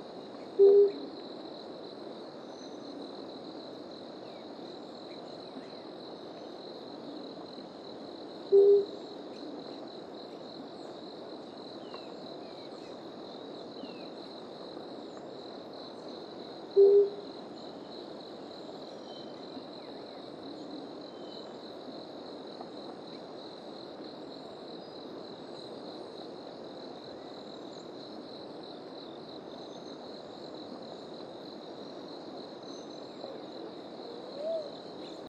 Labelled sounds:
Amethyst Brown Dove (Phapitreron amethystinus)
- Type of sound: song